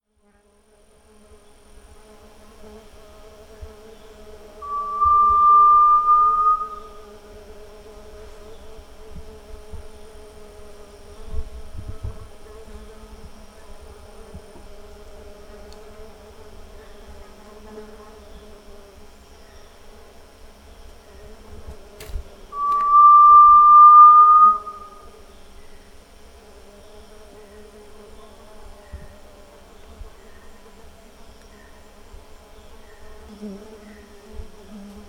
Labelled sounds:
Grey-legged Tinamou (Crypturellus duidae)
- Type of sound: song
- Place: Estrada Perdida, Parque Nacional do Viruá, Caracaraí, Roraima, Brazil
- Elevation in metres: 50
- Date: 2018-02-12 07:00